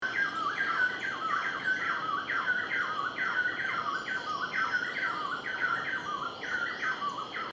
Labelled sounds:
Chestnut Wood Quail (Odontophorus hyperythrus)
- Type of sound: song
- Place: DMI Agualinda, Apia, Risaralda, Colombia
- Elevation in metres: 2100
- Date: 2012-11-14 06:30